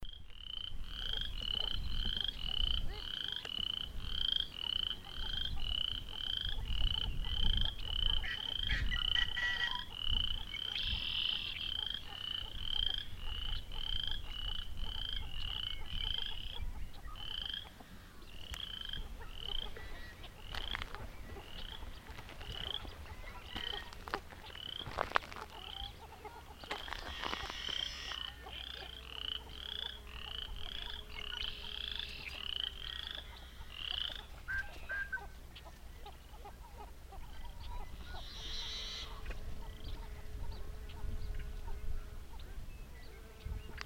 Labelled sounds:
Wilson's Phalarope (Phalaropus tricolor)
- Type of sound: call
- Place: Cattail marsh Route 8, Fort Belknap Res, Blaine County, Montana, United States
- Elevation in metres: 800
- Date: 2015-05-29 14:42